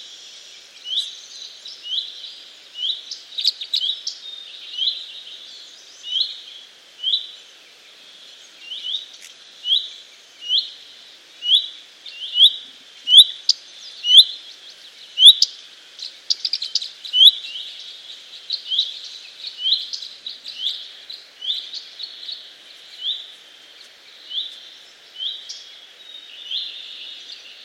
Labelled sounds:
Parrot Crossbill (Loxia pytyopsittacus)
- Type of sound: call